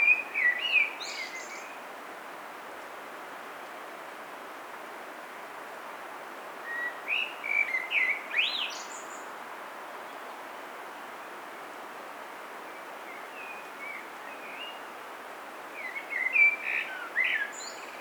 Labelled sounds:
Common Blackbird (Turdus merula)
- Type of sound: song